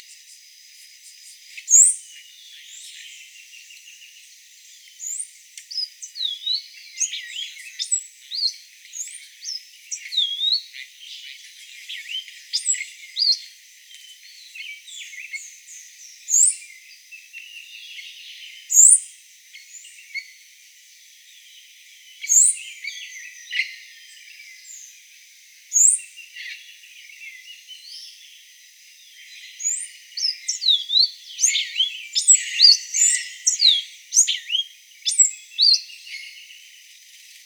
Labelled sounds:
Crimson-collared Tanager (Ramphocelus sanguinolentus)
- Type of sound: song
- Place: Pooks Hill Lodge (near Springfield), Cayo District, Belize
- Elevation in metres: 90
- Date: 2023-04-20 06:59